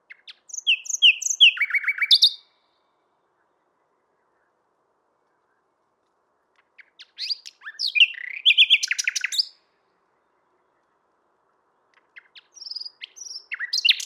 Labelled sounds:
Common Nightingale (Luscinia megarhynchos)
- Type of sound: song